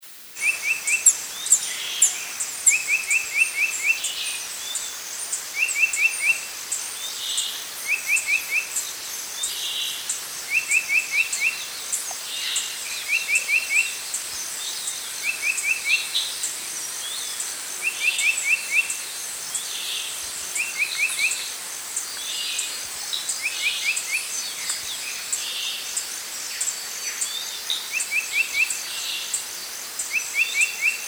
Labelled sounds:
Piratic Flycatcher (Legatus leucophaius)